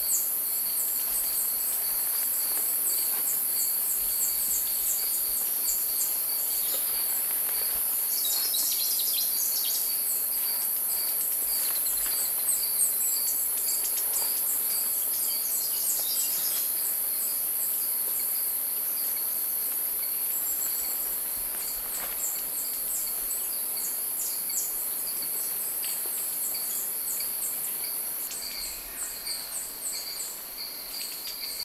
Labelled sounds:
Grey-crowned Tetraka (Xanthomixis cinereiceps)